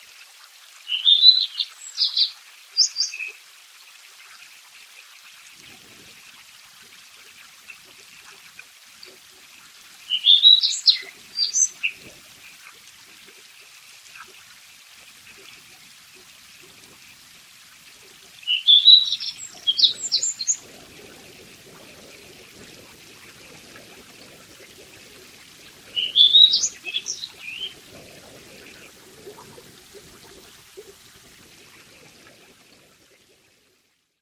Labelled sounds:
Common Redstart (Phoenicurus phoenicurus)
- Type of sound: song